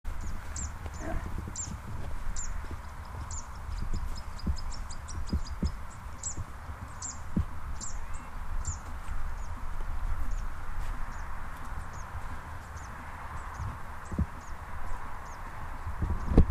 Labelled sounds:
Zitting Cisticola (Cisticola juncidis)
- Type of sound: call, song
- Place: charca de diego puertas, los palacios, sevilla, andalucía, Spain
- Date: 2014-11-16
- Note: A lagoon with vegetation of tamarix sp., and little olive trees near it. Una laguna rodeada de un gran tarajal y cañizal y un mosaico de olivares, viñas y tierras en barbecho